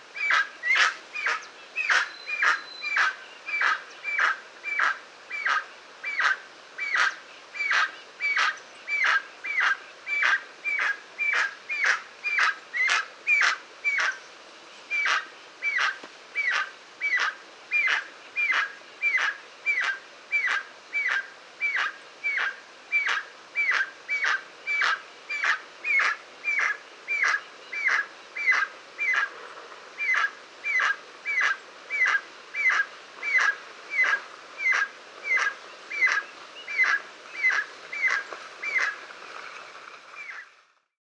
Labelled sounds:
Red-faced Guan (Penelope dabbenei)